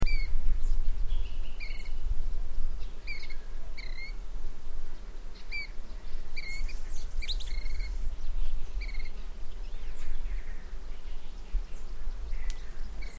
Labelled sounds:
Tumbes Tyrant (Tumbezia salvini)
- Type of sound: song
- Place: Chaparri Lodge, Lambayeque, Peru
- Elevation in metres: 450
- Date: 2008-11-09 11:13